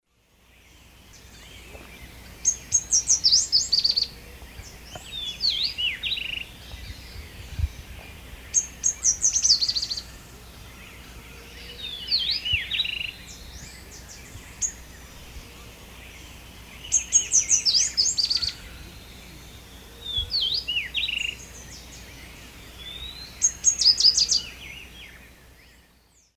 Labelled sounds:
White-headed Brushfinch (Atlapetes albiceps)
- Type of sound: call, song
- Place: Loja: 'Reserva Jorupe' ca. 4 km E Macará, Ecuador
- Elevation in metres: 500